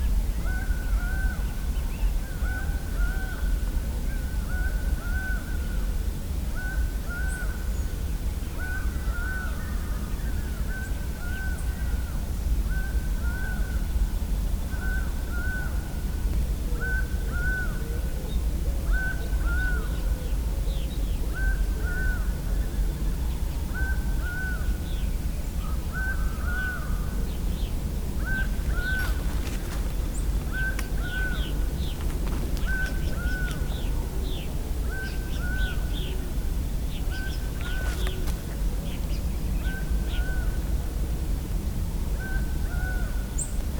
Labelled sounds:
Laughing Falcon (Herpetotheres cachinnans)
- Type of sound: song
- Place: Sede campestre da ADUFG, Hidrolândia, Goiás, Brazil
- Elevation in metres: 750
- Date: 2023-06-24 7:50